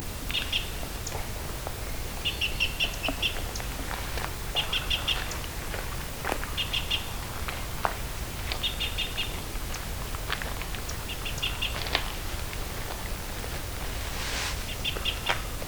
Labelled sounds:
Hispaniolan Crossbill (Loxia megaplaga)
- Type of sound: flight call
- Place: Zapoten, Dominican Republic
- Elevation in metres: 2000
- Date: 2013-11-02 10:59
- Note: Seen in pinus occidentalis. The bird was near the top of the tree. Photos. Equipment: Olympus LS 10 & Sennheiser MKE-400. Cropped at the beginning and end and amplified by a factor of six